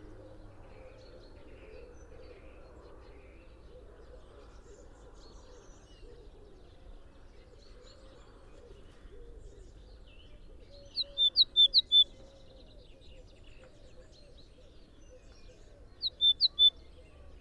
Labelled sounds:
Great Tit (Parus major)
- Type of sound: call